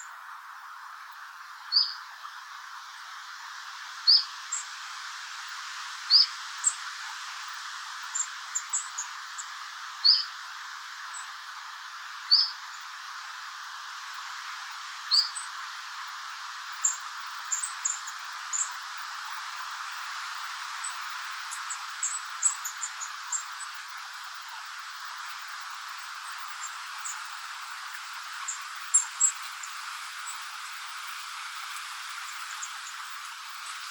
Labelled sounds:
Long-tailed Tit (Aegithalos caudatus)
- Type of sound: call